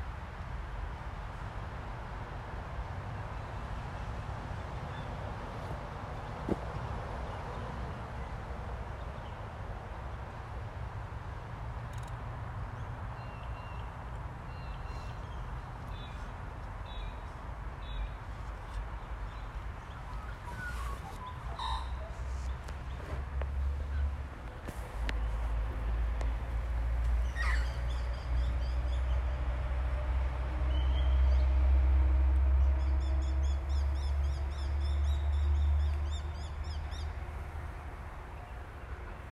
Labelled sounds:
Collared Sparrowhawk (Accipiter cirrocephalus)